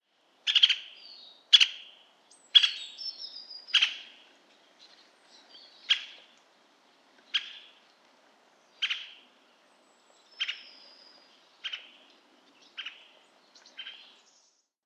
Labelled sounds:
White-backed Woodpecker (Dendrocopos leucotos)
- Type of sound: call, excitement call
- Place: Umeå stad, Västerbottens län, Sweden
- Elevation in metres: 10
- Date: 2022-04-06 15:00